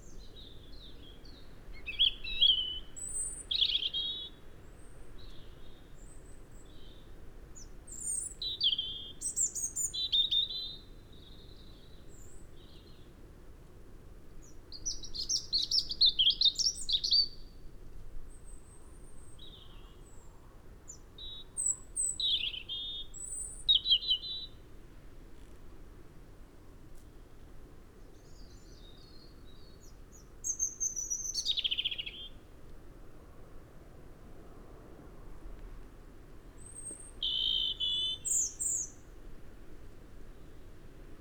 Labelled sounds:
European Robin (Erithacus rubecula)
- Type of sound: song